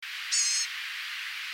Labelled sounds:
Blue-grey Gnatcatcher (Polioptila caerulea)
- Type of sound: call
- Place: Slough Trail, 92nd-Glass Plant Rd, Portland, Multnomah County, Oregon, United States
- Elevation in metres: 10
- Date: 2019-01-04 14:02